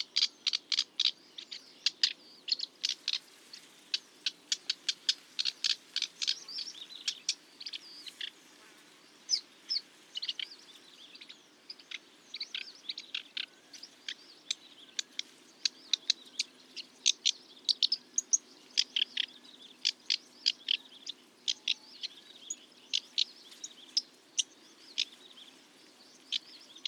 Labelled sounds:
Black-browed Reed Warbler (Acrocephalus bistrigiceps)
- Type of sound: subsong